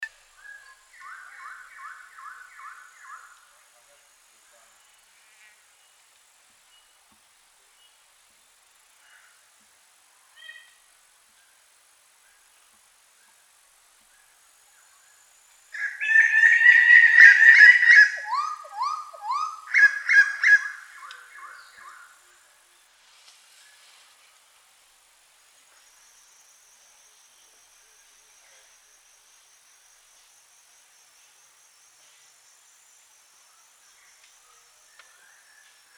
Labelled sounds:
Raggiana Bird-of-paradise (Paradisaea raggiana)
- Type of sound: call
- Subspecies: raggiana
- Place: Varirata National Park, Central Province, Papua New Guinea
- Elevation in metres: 850
- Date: 2007-06-20 16:49